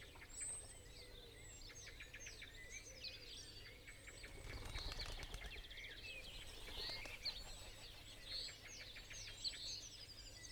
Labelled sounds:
Common Blackbird (Turdus merula)